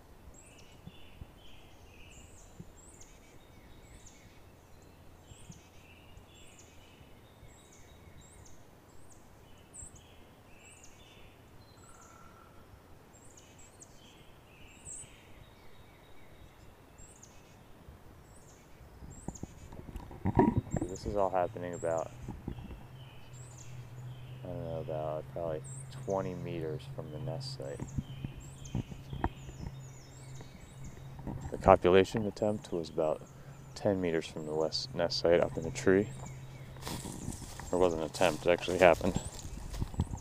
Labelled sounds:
Tufted Titmouse (Baeolophus bicolor)
- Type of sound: call